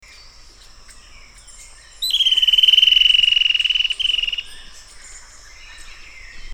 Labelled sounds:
Streak-headed Woodcreeper (Lepidocolaptes souleyetii)
- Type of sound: song
- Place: El Cortijo del Lago, Santa Cruz de Yojoa, Departamento de Cortés, Honduras
- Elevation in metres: 650
- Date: 2019-07-07 05:48